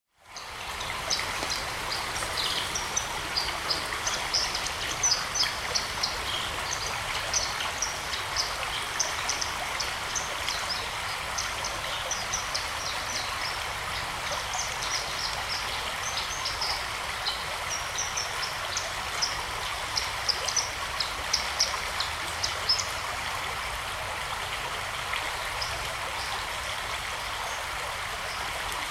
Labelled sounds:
White-throated Dipper (Cinclus cinclus)
- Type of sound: song
- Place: Great Britain (near Juniper), Northumberland, England, United Kingdom
- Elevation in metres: 150
- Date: 2021-11-23 14:00
- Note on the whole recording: Two E272 omni mics, Zoom H5 into Nikon D610, Some light hiss reduction to reduce the river sound (Audition - extracted from video file). Normalized to - 6dB. Bird on boulder in middle of stream - typical nervous bobbing behavior. After around 23 seconds the bird stops singing and a couple of seconds later flies upstream uttering a flight call and then continues singing more distantly. I have noted a dipper singing in similar location several times over the last few weeks. Probably the same bird as XC688294 recorded close by a few days ago - this recording a little clearer and longer